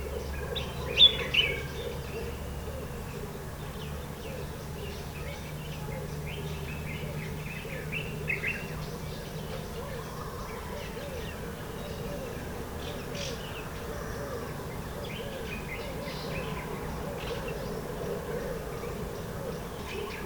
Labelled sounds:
Common Bulbul (Pycnonotus barbatus)